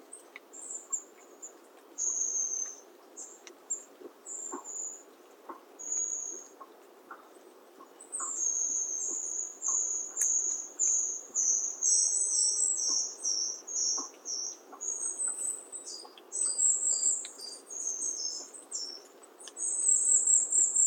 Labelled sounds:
Common Firecrest (Regulus ignicapilla)